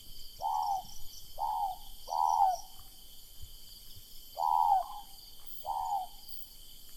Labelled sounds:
Andaman Hawk-Owl (Ninox affinis)
- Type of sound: song
- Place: Chidiya Tapu, South Andaman, Andaman and Nicobar Islands, India
- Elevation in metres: 60
- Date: 2019-04-27 20:00